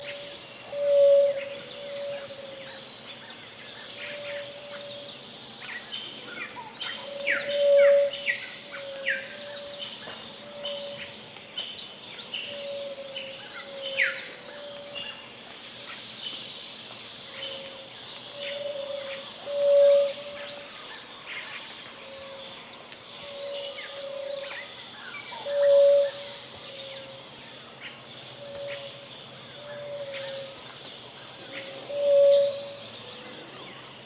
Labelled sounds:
Grey-fronted Dove (Leptotila rufaxilla)
- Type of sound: song
- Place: Tucupita area, Delta Amac 20 -, Venezuela
- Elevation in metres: 60
- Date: 2003-08-03 06:00